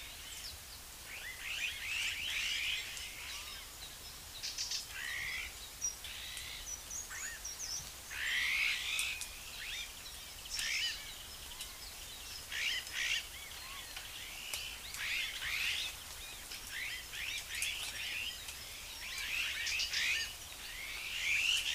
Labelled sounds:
Iberian Magpie (Cyanopica cooki)
- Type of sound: call